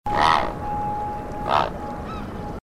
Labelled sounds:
Great Blue Heron (Ardea herodias)
- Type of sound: call
- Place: Rocky Point Bird Observatory, Metchosin, Vancouver Island, BC, Canada
- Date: 2012-08-13 06:15